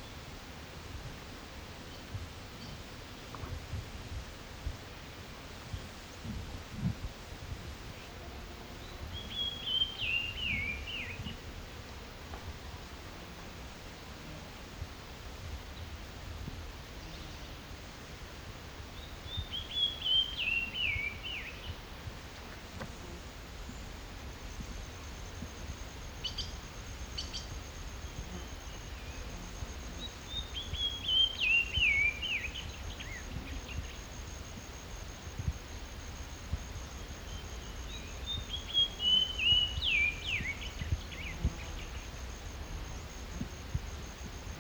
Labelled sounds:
Blue-black Grosbeak (Cyanoloxia cyanoides)